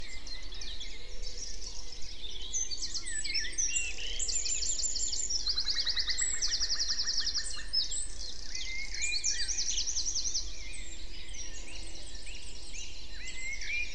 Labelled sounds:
Common Cuckoo (Cuculus canorus)
- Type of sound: song
- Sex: female
- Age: adult
- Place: Bishops Wood, near Chipnall, Shropshire/Staffordshire, England, United Kingdom
- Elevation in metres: 140
- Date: 2021-05-07 04:30
- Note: Female song